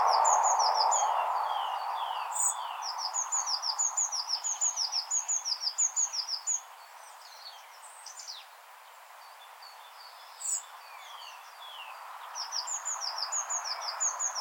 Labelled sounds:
Eurasian Blue Tit (Cyanistes caeruleus)